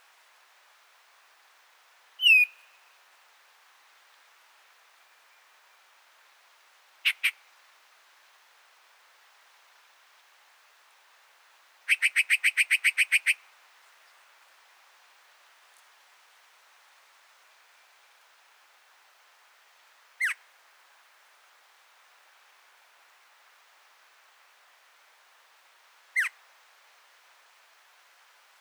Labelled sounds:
Yellow-breasted Chat (Icteria virens)
- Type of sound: song
- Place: Boulder, Boulder County, Colorado, United States
- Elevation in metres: 1600
- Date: 2015-05-23 23:47
- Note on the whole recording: A night-singing chat. This is almost undoubtedly the same individual as in XC245879